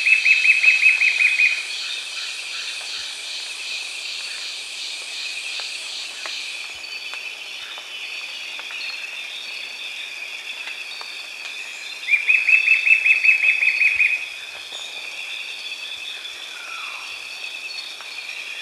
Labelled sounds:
East Amazonian Fire-eye (Pyriglena leuconota)